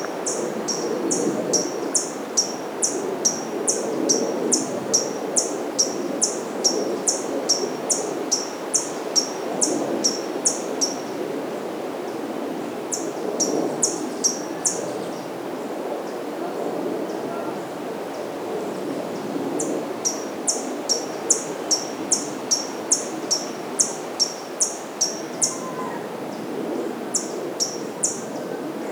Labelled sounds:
Lesser Violetear (Colibri cyanotus)
- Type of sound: song
- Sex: male
- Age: adult
- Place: Monteverde (near Monte Verde), Monteverde, Puntarenas Province, Costa Rica
- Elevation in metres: 1400
- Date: 2024-02-11 16:00